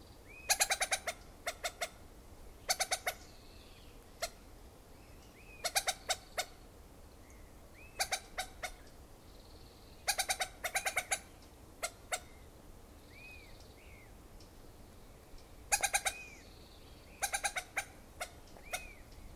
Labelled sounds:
Chestnut-throated Huet-huet (Pteroptochos castaneus)